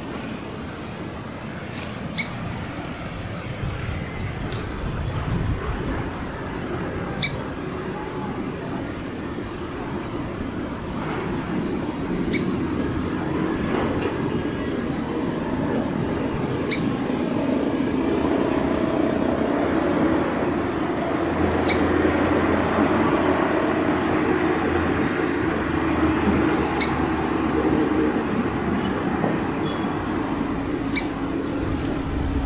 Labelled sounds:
Golden Grosbeak (Pheucticus chrysogaster)
- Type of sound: alarm call